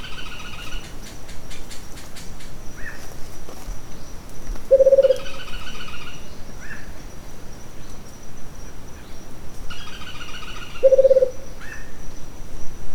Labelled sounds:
Rufous-capped Motmot (Baryphthengus ruficapillus)
- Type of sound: song